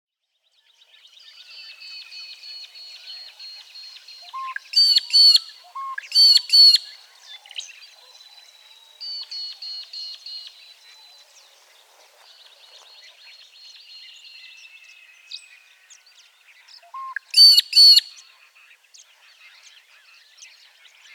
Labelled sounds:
Magpie-lark (Grallina cyanoleuca)
- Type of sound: duet, song
- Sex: female, male
- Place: White Cliffs, Central Darling Shire Council, New South Wales, Australia
- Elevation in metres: 160
- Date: 2020-08-24 08:30